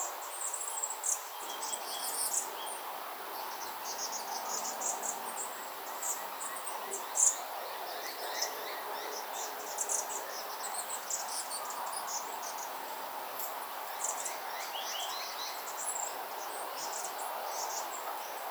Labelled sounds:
Variegated Fairywren (Malurus lamberti)